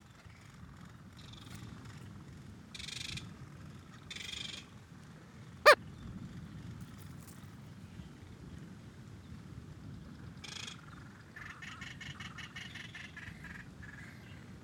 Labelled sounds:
Bridled Tern (Onychoprion anaethetus)
- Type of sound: call
- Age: adult
- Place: Wilson Island, Queensland, Australia
- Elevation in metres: 10
- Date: 2007-10-30 12:30
- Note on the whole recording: calls on nest while brooding single egg, very close